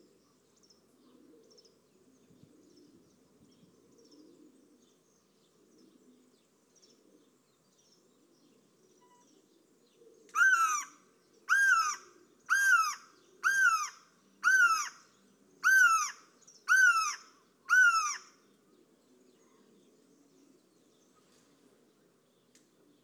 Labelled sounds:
Great Spotted Cuckoo (Clamator glandarius)
- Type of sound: song